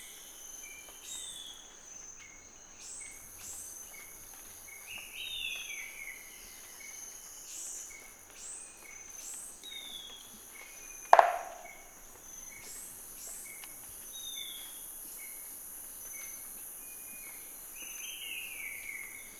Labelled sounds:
Crimson-bellied Woodpecker (Campephilus haematogaster)
- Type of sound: drumming